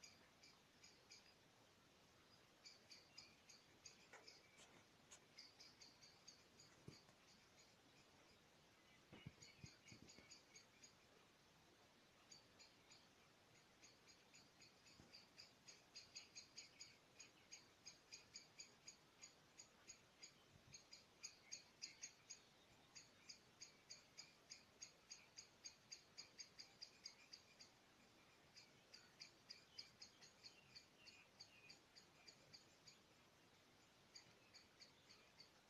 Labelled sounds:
Common Blackbird (Turdus merula)